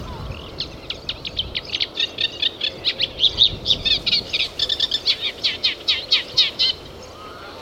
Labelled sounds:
Eurasian Reed Warbler (Acrocephalus scirpaceus)
- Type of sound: song
- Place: Baix Ebre (near Deltebre), Tarragona, Catalonia, Spain
- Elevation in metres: 0
- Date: 2023-05-22 20:00